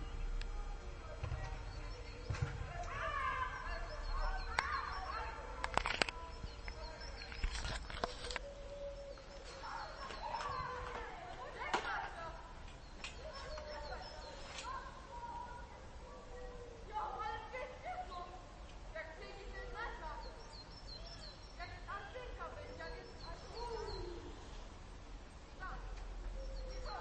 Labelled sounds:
Coal Tit (Periparus ater)
- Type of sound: song